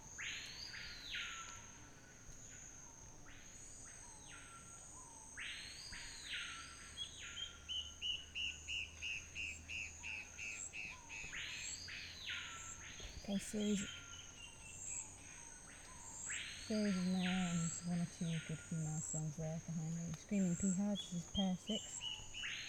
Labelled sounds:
Yellow-browed Antbird (Hypocnemis hypoxantha)
- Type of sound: song